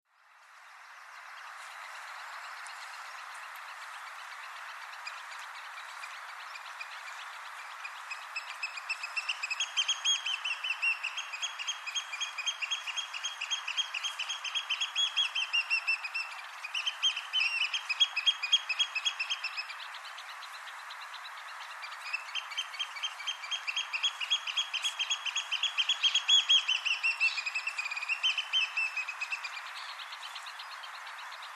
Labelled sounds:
Eurasian Oystercatcher (Haematopus ostralegus)
- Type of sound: call
- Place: Genneper Parken, Eindhoven, Noord-Brabant, Netherlands
- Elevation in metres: 20
- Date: 2020-03-16 06:40